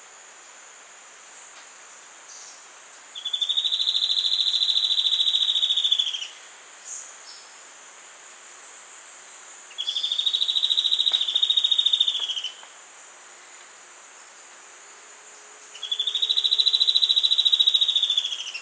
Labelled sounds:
Spot-winged Antbird (Myrmelastes leucostigma)
- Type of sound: song